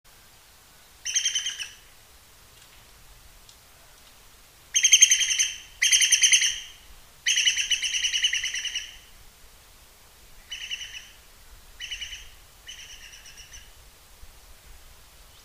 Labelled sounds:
Iberian Green Woodpecker (Picus sharpei)
- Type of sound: flight call
- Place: embalse del gergal, sevilla, andalucía, Spain
- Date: 2016-03-14